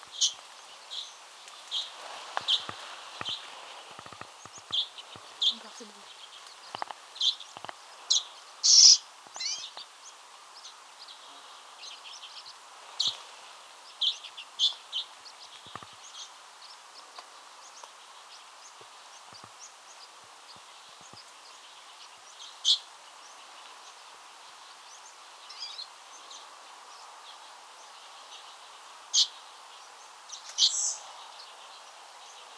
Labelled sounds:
Common Redpoll (Acanthis flammea)
- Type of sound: alarm call, call, flight call
- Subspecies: rostrata
- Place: Southern Region, Iceland
- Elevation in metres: 110
- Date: 2018-08-14 08:00